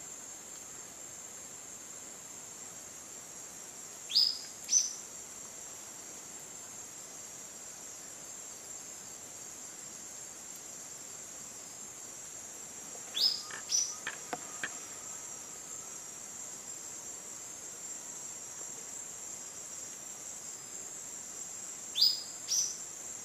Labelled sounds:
Lesser Woodcreeper (Xiphorhynchus fuscus)
- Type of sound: call